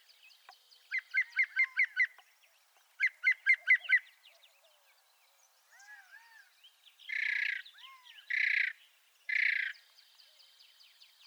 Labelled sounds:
Northern Mockingbird (Mimus polyglottos)
- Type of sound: song